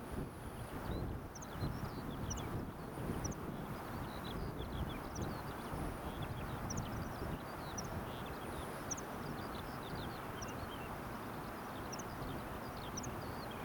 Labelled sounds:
Meadow Pipit (Anthus pratensis)
- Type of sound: alarm call
- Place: Arnhem, Arnhem, Gelderland, Netherlands
- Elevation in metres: 60
- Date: 2015-06-20 07:00